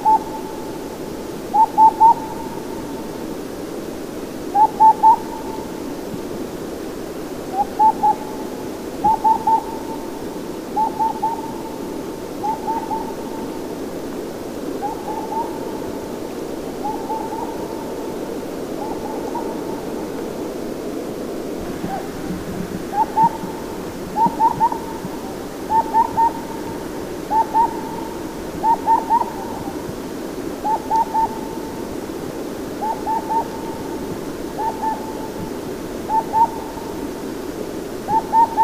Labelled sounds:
Boreal Owl (Aegolius funereus)
- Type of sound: song